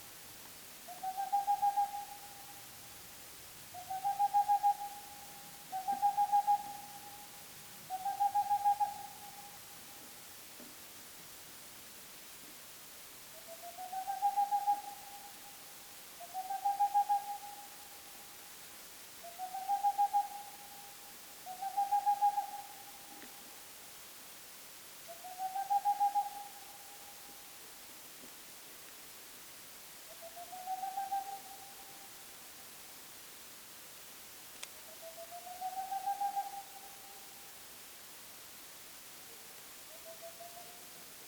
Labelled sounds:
Boreal Owl (Aegolius funereus)